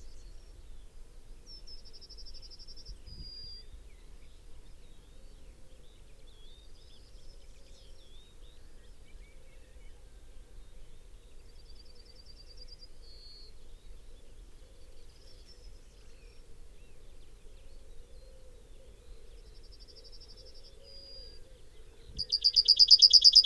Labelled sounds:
Yellowhammer (Emberiza citrinella)
- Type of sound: song